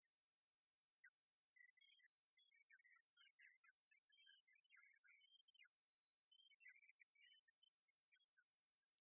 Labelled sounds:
Red-headed Parrotfinch (Erythrura cyaneovirens)
- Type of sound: call
- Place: Upolu, Lake Lanoto'o, Western Samoa
- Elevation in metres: 650
- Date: 2012-07-06 10:00
- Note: another type of call that ends in a high pitched trill. Lower frequencies filtered. One of the birds of XC 110461. Call from out of a group of about 6 Individuals foraging in the upper strata of a tree